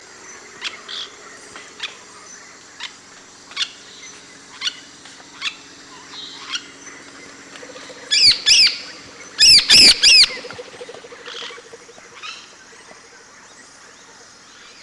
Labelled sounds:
Black-headed Parrot (Pionites melanocephalus)
- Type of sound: call
- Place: El Pauji road, Bolivar 750 -, Venezuela
- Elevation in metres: 950
- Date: 2002-07-30 17:30